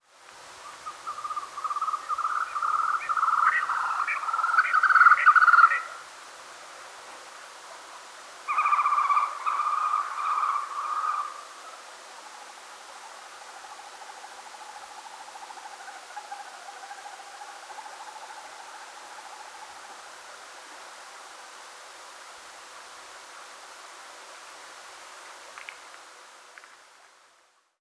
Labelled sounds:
Northern Hawk-Owl (Surnia ulula)
- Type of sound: song, subsong
- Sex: female, male
- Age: adult
- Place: Straumsbukta, Norway
- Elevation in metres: 20
- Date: 2023-01-18 20:00
- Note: Singing in total darkness